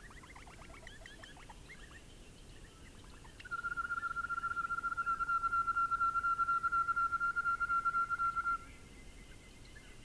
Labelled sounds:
Spiny-cheeked Honeyeater (Acanthagenys rufogularis)
- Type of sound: dawn song